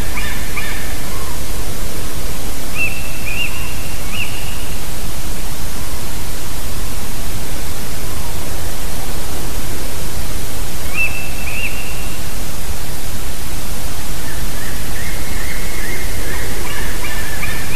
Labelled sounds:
White-tailed Eagle (Haliaeetus albicilla)